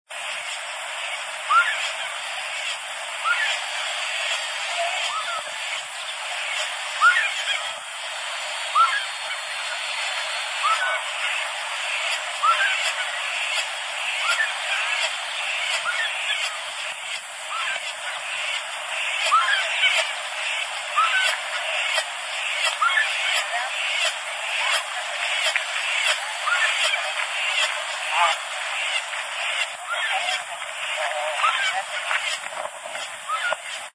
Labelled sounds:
Giant Wood Rail (Aramides ypecaha)
- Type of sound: song
- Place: Reserva Ecológica Costanera Sur, Buenos Aires, Argentina
- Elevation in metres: 0
- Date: 2006-02-05